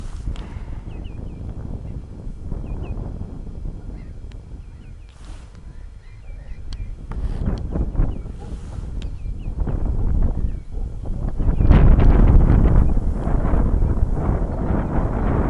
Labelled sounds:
Common Greenshank (Tringa nebularia)
- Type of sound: alarm call, call, flight call
- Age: adult
- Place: Gmina Kęty (near Malec), Powiat oświęcimski, Małopolskie, Poland
- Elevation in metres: 260
- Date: 2022-04-16 18:40
- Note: habitat: fishponds